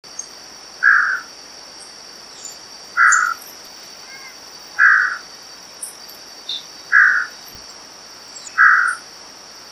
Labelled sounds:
Variable Antshrike (Thamnophilus caerulescens)
- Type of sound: call, song
- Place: Pousada Caminhos do Caracol, Canela, Rio Grande do Sul, Brazil
- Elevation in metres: 700
- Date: 2018-03-09 10:28